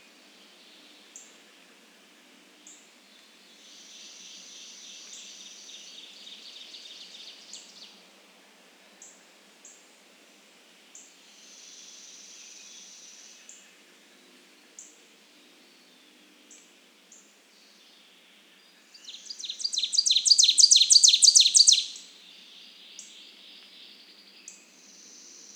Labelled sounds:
Ovenbird (Seiurus aurocapilla)
- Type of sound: song